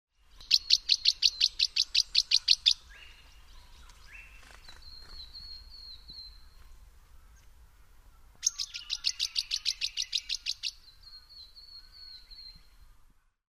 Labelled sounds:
Brown-headed Honeyeater (Melithreptus brevirostris)
- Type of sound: song
- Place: Dunach Nature Conservation Reserve, Victoria, Australia
- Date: 2023-10-14 07:00